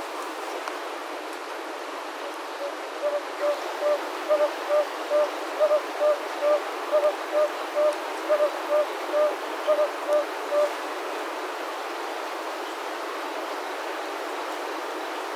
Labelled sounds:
Whiskered Screech Owl (Megascops trichopsis)